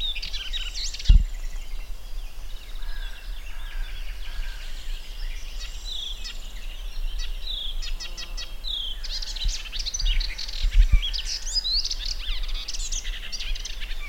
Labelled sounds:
Melodious Warbler (Hippolais polyglotta)
- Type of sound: song